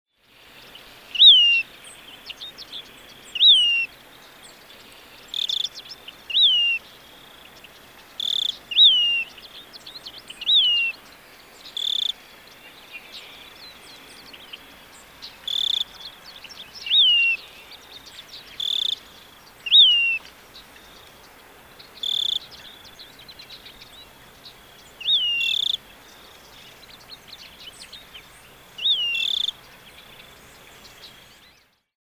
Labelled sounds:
Say's Phoebe (Sayornis saya)
- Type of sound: call
- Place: Otay Lakes, San Diego Co., California, United States
- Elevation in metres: 140
- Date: 2018-02-10 07:59